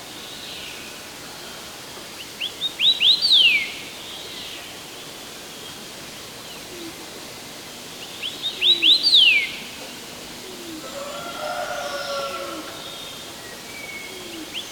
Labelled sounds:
White-eared Sibia (Heterophasia auricularis)
- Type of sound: song